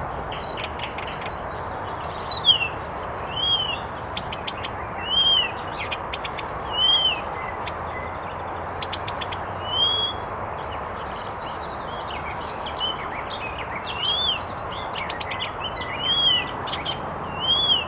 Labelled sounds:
Blyth's Reed Warbler (Acrocephalus dumetorum)
- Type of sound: song